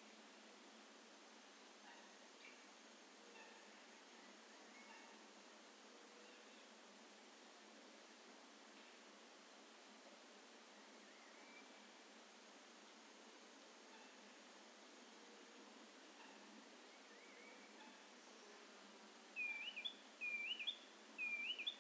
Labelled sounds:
Black-capped Becard (Pachyramphus marginatus)